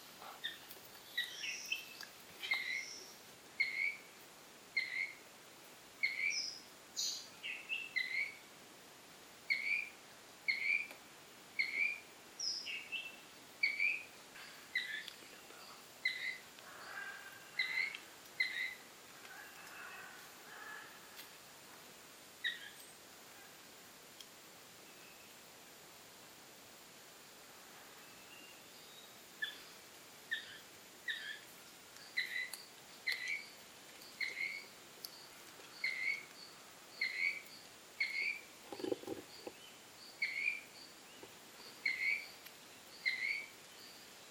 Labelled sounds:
Snow-capped Manakin (Lepidothrix nattereri)
- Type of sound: song
- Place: Sinop, Mato Grosso, Rio azul, Brazil
- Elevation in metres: 320
- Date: 2022-09-23 17:42